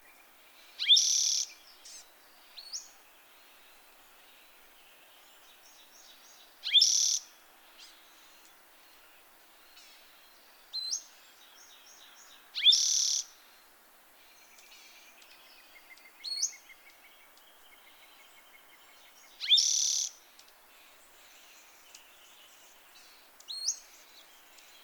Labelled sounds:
Spotted Towhee (Pipilo maculatus)
- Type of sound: song
- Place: Los Altos Hills, Santa Clara County, California, United States
- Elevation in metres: 135
- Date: 2007-07-02 07:31